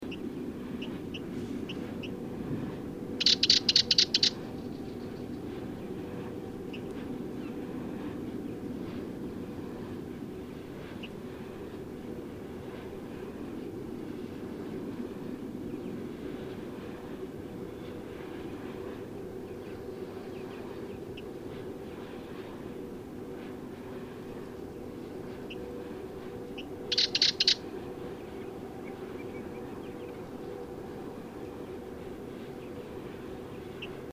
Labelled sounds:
Sardinian Warbler (Curruca melanocephala)
- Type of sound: call
- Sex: male
- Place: Bellaguarda, Les Solanes, Les Garrigues, Catalunya, Spain
- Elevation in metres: 650
- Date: 2016-08-19 09:14
- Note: typical call and soft call barely audible... 0:0024, 0:001